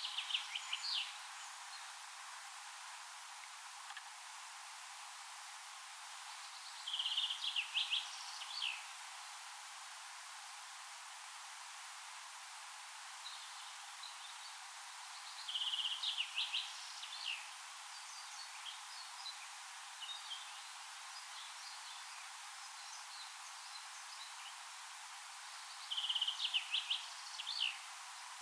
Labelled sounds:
Common Chaffinch (Fringilla coelebs)
- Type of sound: song